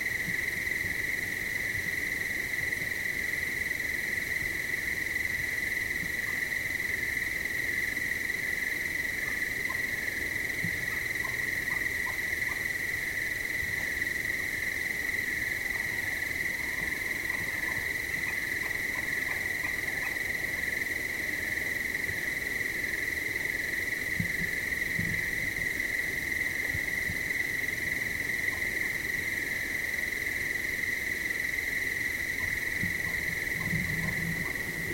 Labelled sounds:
Western Screech Owl (Megascops kennicottii)